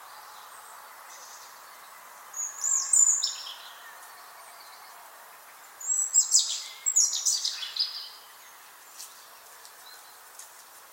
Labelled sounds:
European Robin (Erithacus rubecula)